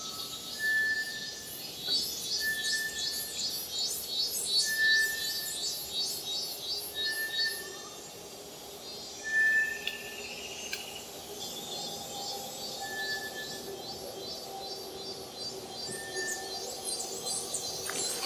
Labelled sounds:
Cinereous Tinamou (Crypturellus cinereus)
- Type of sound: song
- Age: adult
- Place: Sinop, MT 423 Rio de Maria, Mato Grosso, Brazil
- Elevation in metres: 360
- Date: 2022-09-21 9:29
- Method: in the hand